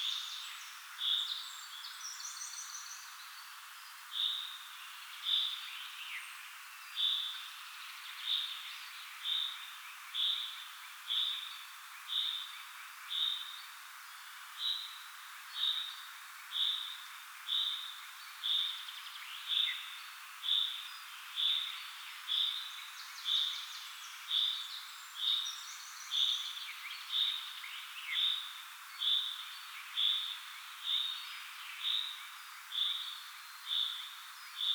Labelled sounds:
Common Chaffinch (Fringilla coelebs)